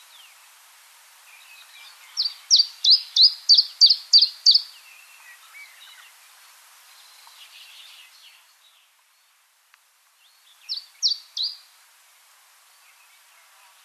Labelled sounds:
Common Chiffchaff (Phylloscopus collybita)
- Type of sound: song
- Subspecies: menzbieri
- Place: Parvar, Mahdishahr, Mazandaran Province, Iran
- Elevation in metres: 1900
- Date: 2019-05-02 09:00